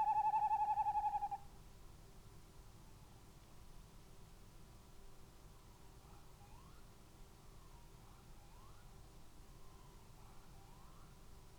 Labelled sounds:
Tawny Owl (Strix aluco)